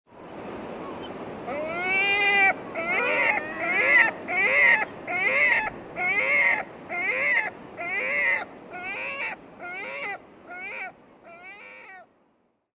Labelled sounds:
Yellow-legged Gull (Larus michahellis)
- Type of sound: call
- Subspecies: atlantis
- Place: Montaña Clara, Lanzarote, Las Palmas, Canary Islands, Spain
- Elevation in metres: 200
- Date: 2019-12-06 07:00